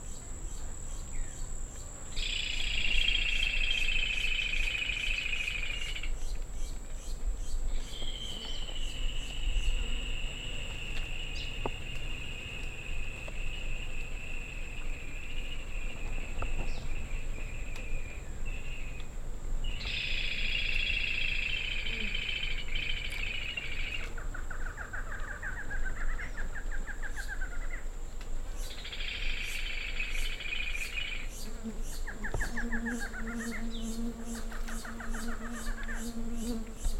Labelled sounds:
Russet-crowned Crake (Rufirallus viridis)
- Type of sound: song
- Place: Nueva Esperanza, Federico Roman, Pando Department, Bolivia
- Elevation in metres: 100
- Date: 2021-08-26 09:35
- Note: We were an a dry half burnt island in the Madeira river with dense secondary growth. It looks most like song of Rufous-sided Crake (Laterallus melanophyaius). However there was not any humid place on the entire island and as far I could observe they were not in weeds on the shore